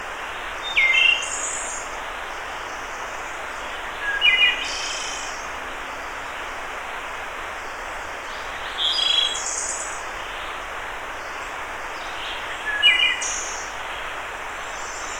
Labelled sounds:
Wood Thrush (Hylocichla mustelina)